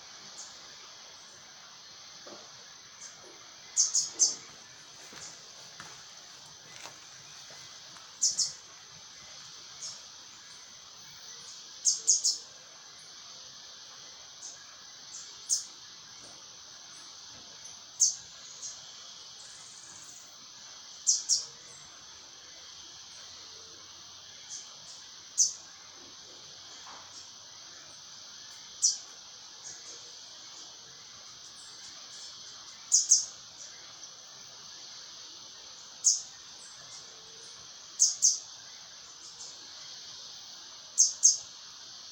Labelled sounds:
Chestnut-capped Warbler (Basileuterus delattrii)
- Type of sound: call